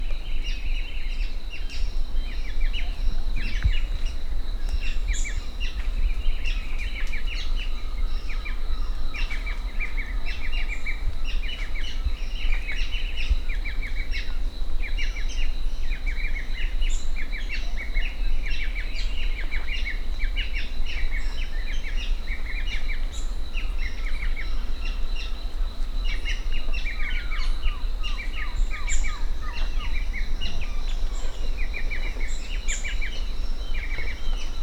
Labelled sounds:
Ferruginous Antbird (Drymophila ferruginea)
- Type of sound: call
- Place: Macarani, Bahia, Brazil
- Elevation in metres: 320
- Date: 2016-09-18 10:00